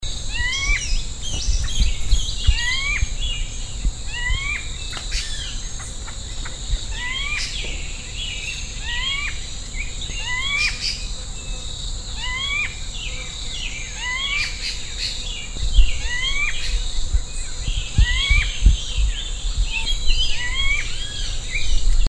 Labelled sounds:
Spectacled Thrush (Turdus nudigenis)
- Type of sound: song
- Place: Trinidad, Casanare, Colombia
- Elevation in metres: 300
- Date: 2011-06-12 08:00